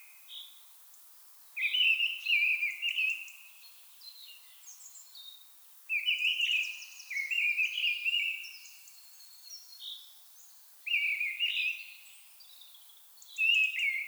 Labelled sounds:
Mistle Thrush (Turdus viscivorus)
- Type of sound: song